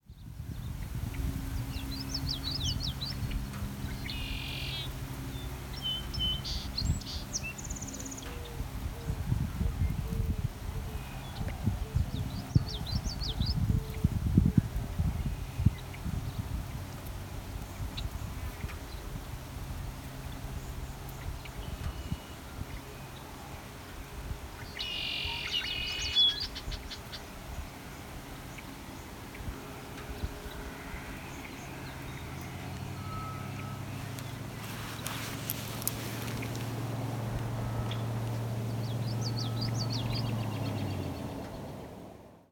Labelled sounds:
Common Yellowthroat (Geothlypis trichas)
- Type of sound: song
- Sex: male
- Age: adult
- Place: CR 46 Wetland, Weld Cty, Colorado, United States
- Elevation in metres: 1400
- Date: 2021-06-30 15:18
- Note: natural vocalization from a cattail edged wetland